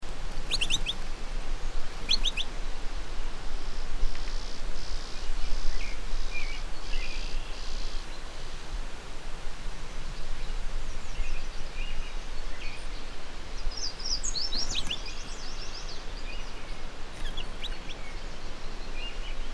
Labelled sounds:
American Goldfinch (Spinus tristis)
- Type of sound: km south of Fishing Lake, SK call
- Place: Canada
- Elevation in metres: 3
- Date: 2013-06-16 15:59